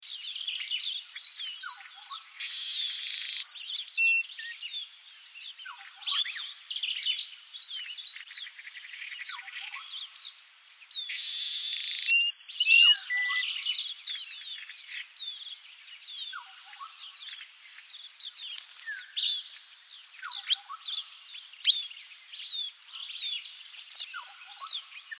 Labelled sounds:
Dark-backed Weaver (Ploceus bicolor)
- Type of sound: song
- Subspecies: bicolor
- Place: Bathurst, South Africa
- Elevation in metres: 200
- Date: 2010-09-09 7:32